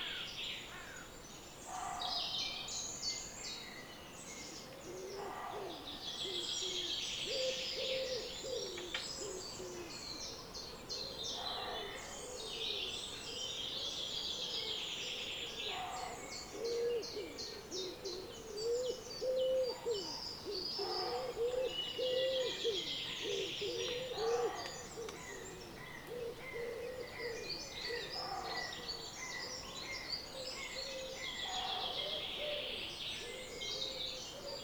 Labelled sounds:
Stock Dove (Columba oenas)
- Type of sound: song